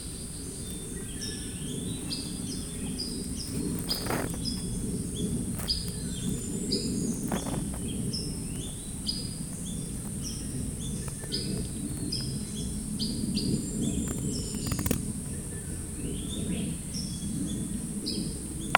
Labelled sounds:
Javan Bulbul (Ixos virescens)
- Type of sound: call